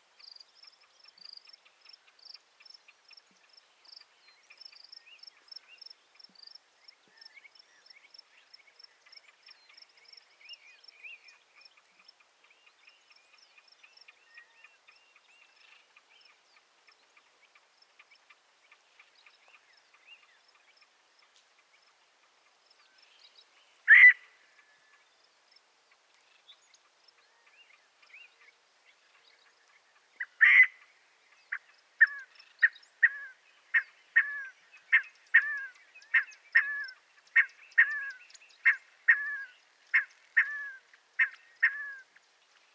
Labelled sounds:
Scaled Quail (Callipepla squamata)
- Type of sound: call, song
- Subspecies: pallida
- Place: Portal Road, Cochise County, Arizona, United States
- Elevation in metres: 1300
- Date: 2015-06-24 05:35
- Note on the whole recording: 3rd recording of this individual; singing and calling from 2m up on top of one of the tallest mesquites around; first long song-call not until 1:12 after two calls, another long song after 4:00; another one singing behind me, but they did not seem to be playing off of each other